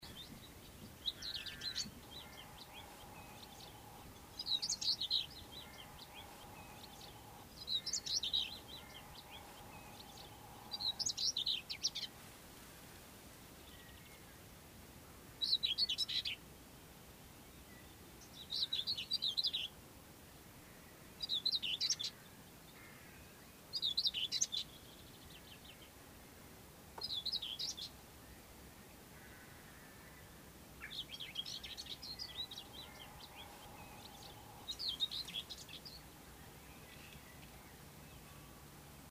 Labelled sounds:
Common Whitethroat (Curruca communis)
- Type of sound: song
- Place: Beacon Hill, Northumberland, United Kingdom
- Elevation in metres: 125
- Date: 2011-04-20 08:00